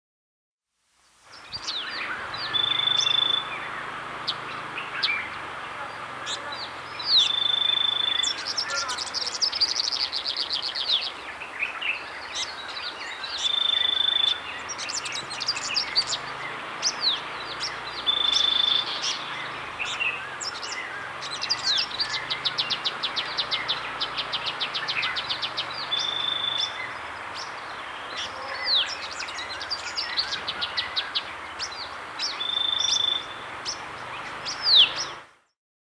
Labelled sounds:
Northern Double-collared Sunbird (Cinnyris reichenowi)
- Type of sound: call, song
- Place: Gakawa, Kieni East, Nyeri County, Kenya
- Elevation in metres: 2000
- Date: 1990-11-20 08:15